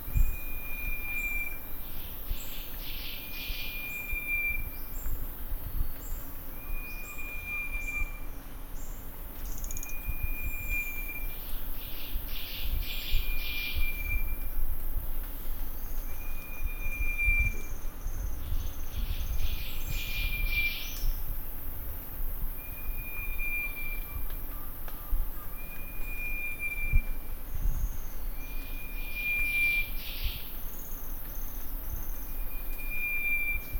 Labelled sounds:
Winifred's Warbler (Scepomycter winifredae)
- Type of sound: song